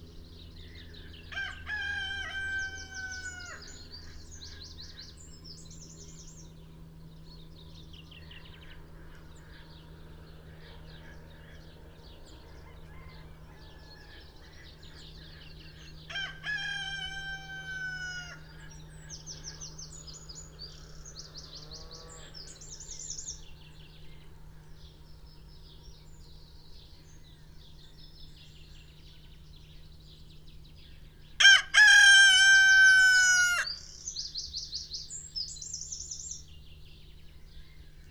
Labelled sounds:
Red Junglefowl (Gallus gallus)
- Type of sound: song